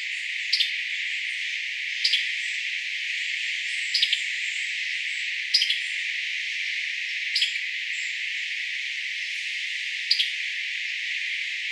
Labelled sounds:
Summer Tanager (Piranga rubra)
- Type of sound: call